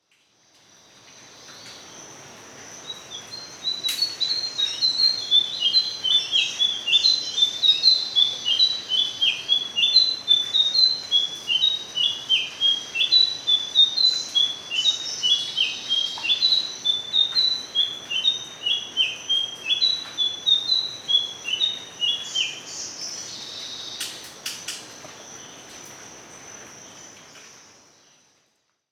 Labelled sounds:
Large-billed Gerygone (Gerygone magnirostris)
- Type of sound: song
- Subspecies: cairnsensis
- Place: Marrdja Boardwalk, Daintree National Park, Queensland, Australia
- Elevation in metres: 20
- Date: 2017-01-16 07:00